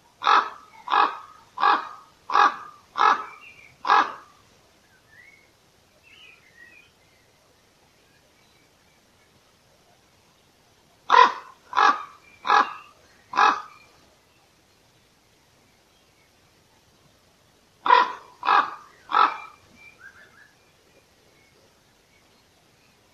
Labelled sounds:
Northern Raven (Corvus corax)
- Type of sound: call